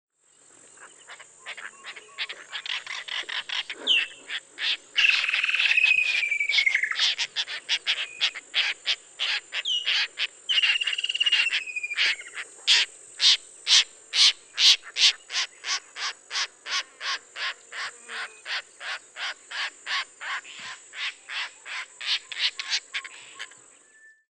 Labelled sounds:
Lilac-breasted Roller (Coracias caudatus)
- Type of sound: call
- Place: Mahango Game reserve, Namibia
- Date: 2016-11-19 9:00
- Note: Roller chasing a Woodland Kingfisher. Competition of nesting hole?